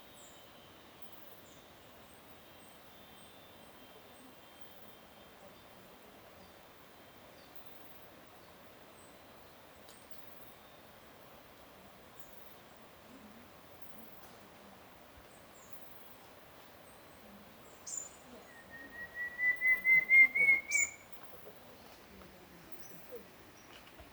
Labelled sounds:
Speckle-breasted Antpitta (Cryptopezus nattereri)
- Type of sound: song